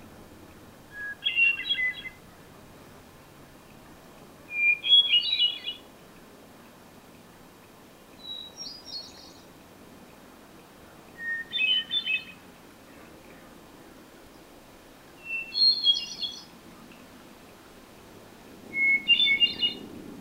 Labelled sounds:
Hermit Thrush (Catharus guttatus)
- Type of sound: song